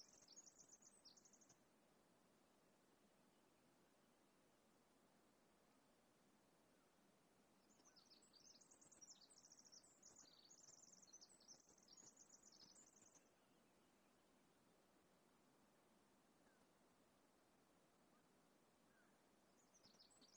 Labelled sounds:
Pacific Wren (Troglodytes pacificus)
- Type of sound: song